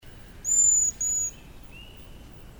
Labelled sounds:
Cedar Waxwing (Bombycilla cedrorum)
- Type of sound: flight call
- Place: Barnaby Slough, Skagit Co., WA, United States
- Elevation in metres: 73
- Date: 2009-06-25 14:22